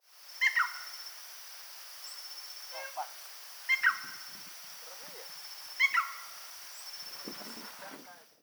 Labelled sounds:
Black-faced Friarbird (Philemon moluccensis)
- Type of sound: call
- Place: Wamlana Logging Road, Buru, Indonesia
- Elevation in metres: 950
- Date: 2017-05-27 09:00